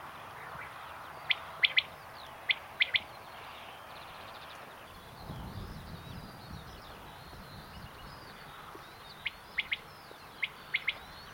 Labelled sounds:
Common Quail (Coturnix coturnix)
- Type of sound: song
- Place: Saint-Rambert-d'Albon, Drôme, Auvergne-Rhône-Alpes, France
- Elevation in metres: 160
- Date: 2020-05-03 16:00